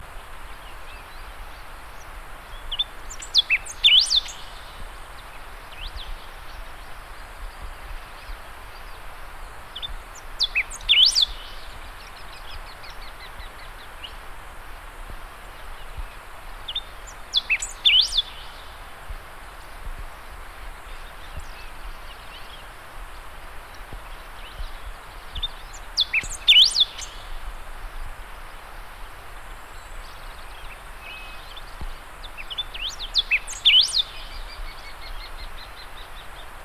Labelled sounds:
Golden-billed Saltator (Saltator aurantiirostris)
- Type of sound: song
- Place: Cerro Tunari area, Bolivia
- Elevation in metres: 3000
- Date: 1994-12-28
- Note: ID certainty 100%. (Archiv. tape 26 side B track 27 seq. A)